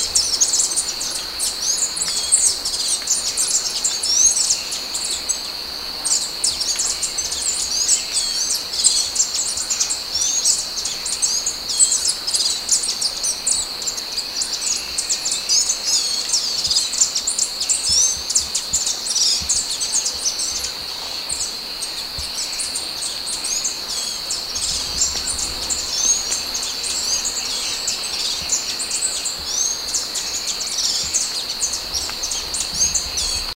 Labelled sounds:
African Dusky Flycatcher (Muscicapa adusta)
- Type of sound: song
- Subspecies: poensis
- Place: Mount Oku, Bamenda Highlands, Cameroon
- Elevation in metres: 2300
- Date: 2012-04-05
- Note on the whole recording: Singing from the canopy of the forest, not typical song but I think there are three birds sining here that are overlapping